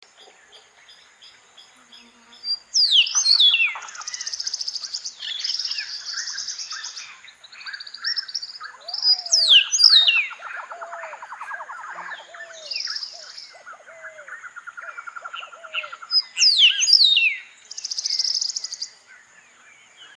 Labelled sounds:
Eastern Meadowlark (Sturnella magna)
- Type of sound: song
- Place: La Ensenada, Costa Rica
- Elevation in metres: 10
- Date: 2006-07-02 09:00
- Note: includes call also (not scored)